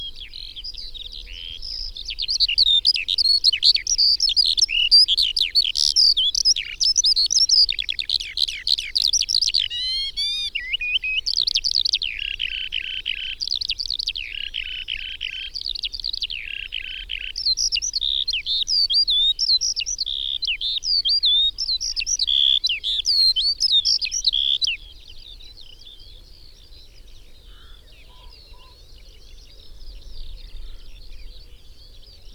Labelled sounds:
Eurasian Skylark (Alauda arvensis)
- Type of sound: song
- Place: Ryedale District (near Helperthorpe), North Yorkshire, England, United Kingdom
- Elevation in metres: 80
- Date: 2011-06-03 05:24